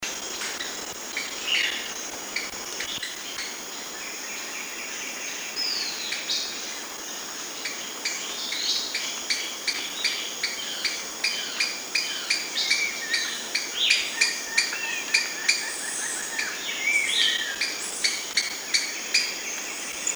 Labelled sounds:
Helmeted Pygmy Tyrant (Lophotriccus galeatus)
- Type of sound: call
- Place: São Gabriel da Cachoeira, Amazonas, Brazil
- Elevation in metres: 70
- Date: 1998-12-17 07:45
- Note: right bank of rio Negro - igapó forest